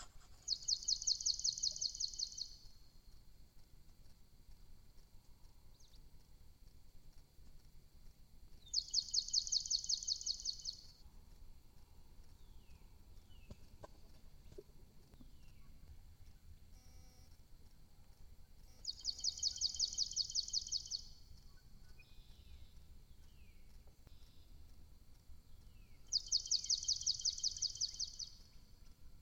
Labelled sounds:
Swamp Sparrow (Melospiza georgiana)
- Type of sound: song
- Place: Watts Flats Wildlife Management Area, Town of Harmony (near Ashville), Chautauqua County, New York, United States
- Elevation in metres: 440
- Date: 2019-04-25 08:00
- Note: Noise Reduction and 10db Boost used